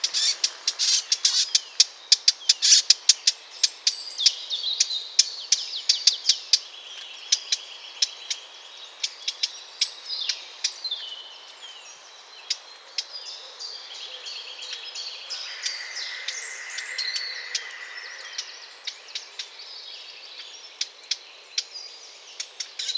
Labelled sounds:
Eurasian Blackcap (Sylvia atricapilla)
- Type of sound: alarm call, buzz, interaction calls
- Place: Versailles, Yvelines, Île-de-France, France
- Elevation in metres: 130
- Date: 2020-04-04 07:00